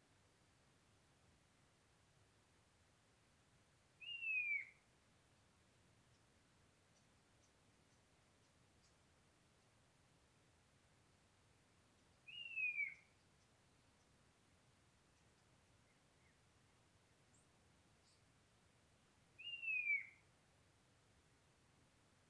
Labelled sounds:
Ocellated Tapaculo (Acropternis orthonyx)
- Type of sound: song